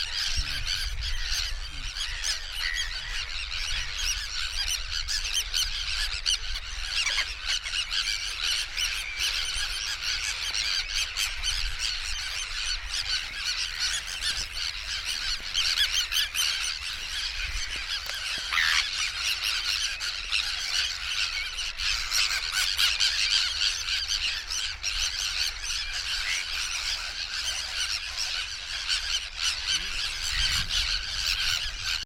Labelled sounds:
Sandwich Tern (Thalasseus sandvicensis)